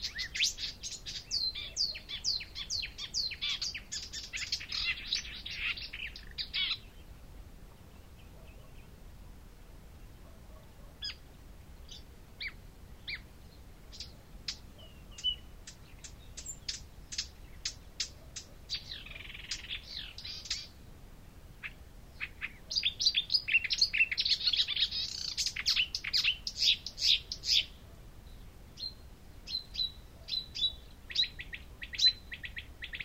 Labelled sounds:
Marsh Warbler (Acrocephalus palustris)
- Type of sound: song